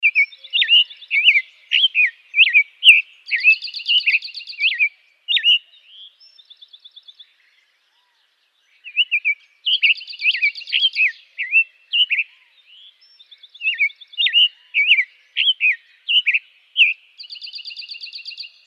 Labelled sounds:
Summer Tanager (Piranga rubra)
- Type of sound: song
- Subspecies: cooperi
- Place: Portal, Arizona, United States
- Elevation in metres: 1400
- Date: 2015-05-14 05:11
- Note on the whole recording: adult male dawn song from 2 m up on a perch in a clump of hackberries and mesquites, a perch with a nice view but not really exposed; interval shortened at 1:52; at the end of the song, at 4:25 there were audible wingbeats down inside the thicket, some odd vocalizations like a vireo (none present that I knew of), and then a tanager call, with Brown-crested calling over this--was it mating between tanagers???